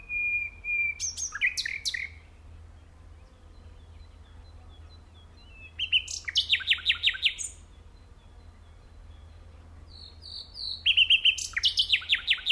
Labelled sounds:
Common Nightingale (Luscinia megarhynchos)
- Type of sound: song